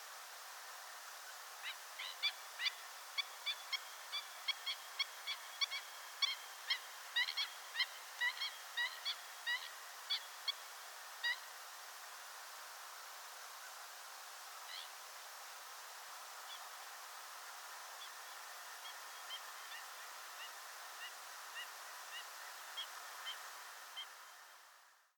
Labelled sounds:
Black-winged Stilt (Himantopus himantopus)
- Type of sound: flight call